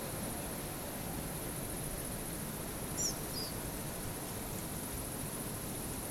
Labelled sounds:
European Pied Flycatcher (Ficedula hypoleuca)
- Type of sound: nocturnal flight call
- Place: Moeskroen, Henegouwen, Waals Gewest, Belgium
- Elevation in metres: 40
- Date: 2020-08-09 02:20